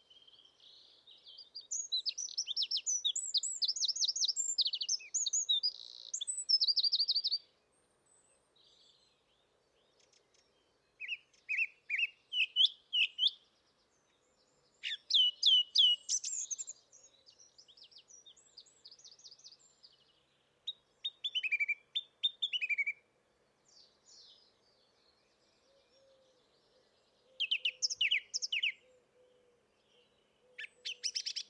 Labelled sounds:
Song Thrush (Turdus philomelos)